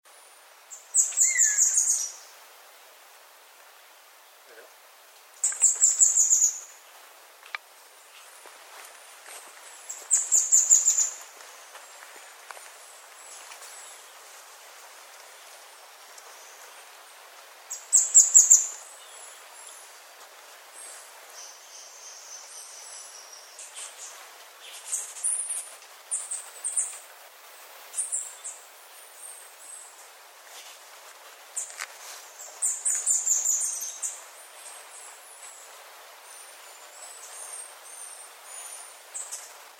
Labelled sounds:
Red-faced Spinetail (Cranioleuca erythrops)
- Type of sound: song
- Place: Distrito Metropolitano de Quito, Pichincha, Mashpi Road, Ecuador
- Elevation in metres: 1700
- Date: 2012-12-29 12:30
- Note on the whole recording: This bird responded vigourously on song of brown-capped vireo, but it sounded like choco vireo. It lost interest after playing song of choco, but came back immediately once brown-capped was played again. (Unfortunately, I don't recall any plumage details.)